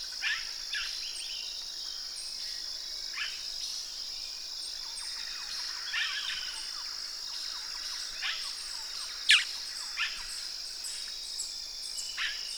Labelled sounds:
Black-billed Seed Finch (Sporophila atrirostris)
- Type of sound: call